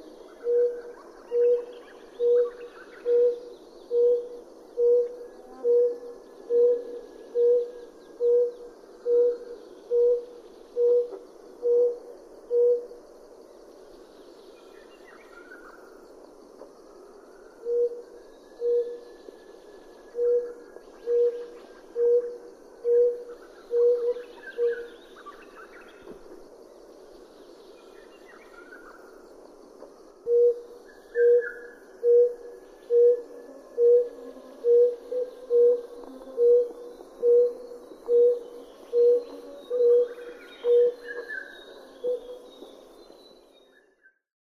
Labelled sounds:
Hairy-breasted Barbet (Tricholaema hirsuta)
- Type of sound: song